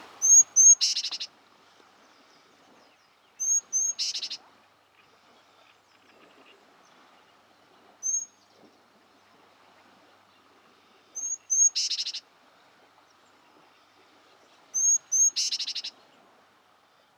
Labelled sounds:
Great Tit (Parus major)
- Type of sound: song
- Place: Arrondissement de Bastia (near Rogliano), Haute-Corse, Corsica, France
- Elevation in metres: 10
- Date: 2023-05-06 09:00